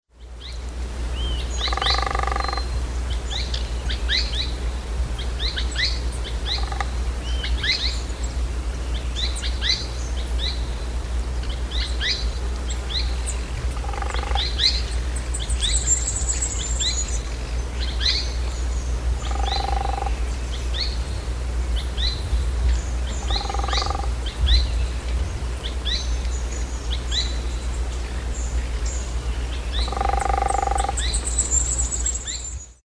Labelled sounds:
Smoky-brown Woodpecker (Leuconotopicus fumigatus)
- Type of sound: drum
- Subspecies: fumigatus
- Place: Napo: 'Cabañas San Isidro', 1-2 km SW Cosanga, Ecuador
- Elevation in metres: 2050